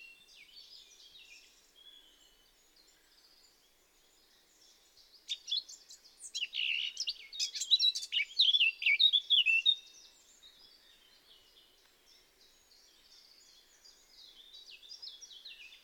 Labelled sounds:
Eurasian Blackcap (Sylvia atricapilla)
- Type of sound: song